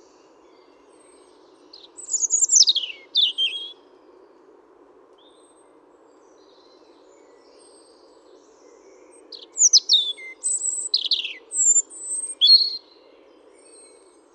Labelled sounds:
European Robin (Erithacus rubecula)
- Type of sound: song